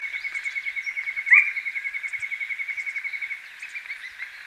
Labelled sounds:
Chestnut Antpitta (Grallaria blakei)
- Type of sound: song
- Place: Abra Patricia road, San Martín, Peru
- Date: 2008-01-05 07:30
- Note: ID certainty 100%. (Archiv. tape 526 side A track 100 seq. B)